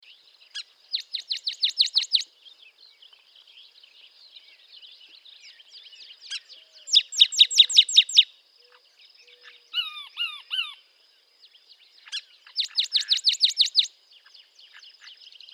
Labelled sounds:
Canyon Towhee (Melozone fusca)
- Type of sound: dawn song
- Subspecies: mesoleuca
- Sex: male
- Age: adult
- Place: Portal, Arizona, United States
- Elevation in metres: 1400
- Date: 2022-07-20 04:56